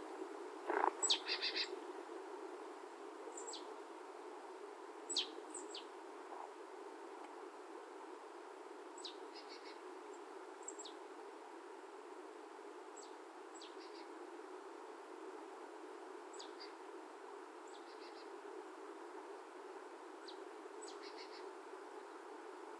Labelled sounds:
Marsh Tit (Poecile palustris)